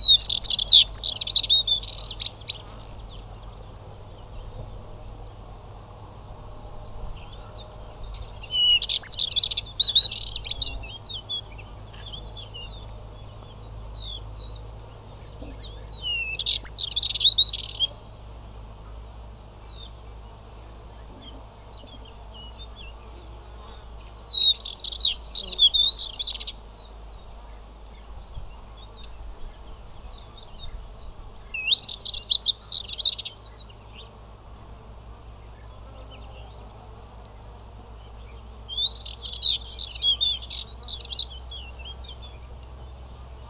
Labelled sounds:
Spectacled Warbler (Curruca conspicillata)
- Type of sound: song